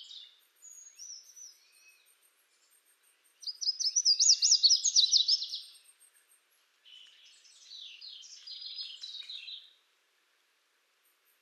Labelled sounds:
Red-faced Warbler (Cardellina rubrifrons)
- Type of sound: song